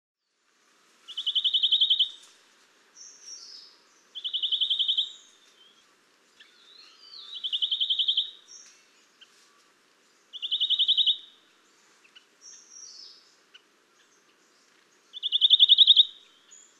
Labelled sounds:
Green Shrike-babbler (Pteruthius xanthochlorus)
- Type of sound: song
- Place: Eagle Nest, Lama camp area, Arrunachal Pradesh, India
- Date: 2018-03-30 16:00